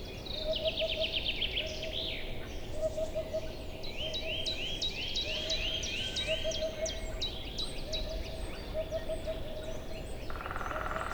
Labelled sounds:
Eurasian Hoopoe (Upupa epops)